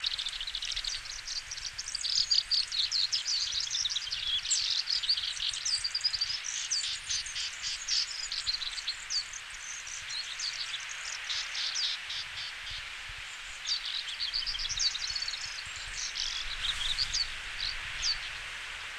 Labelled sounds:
Brewer's Sparrow (Spizella breweri)
- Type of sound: call, song
- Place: Saguaro National Park, AZ, United States
- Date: 2007-02-19 08:45
- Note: ID certainty 100%. (Archiv. tape 500 side A track 428 seq. A)